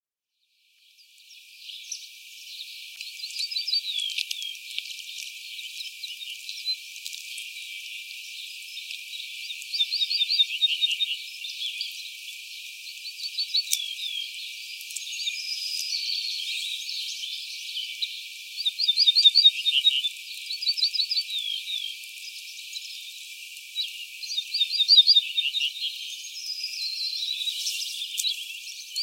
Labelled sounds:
Ortolan Bunting (Emberiza hortulana)
- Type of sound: song
- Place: Polsmaten, Nunspeet, Netherlands
- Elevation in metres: 0
- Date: 2010-05-03 09:05
- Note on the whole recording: two different males singing together, probably of Finnish origin